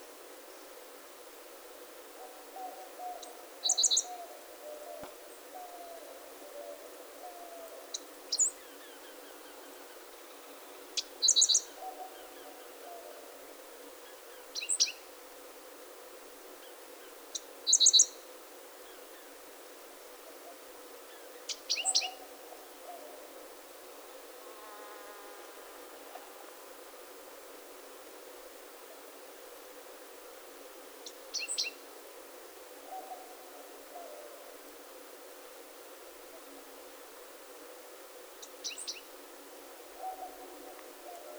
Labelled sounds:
Five-striped Sparrow (Amphispizopsis quinquestriata)
- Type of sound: song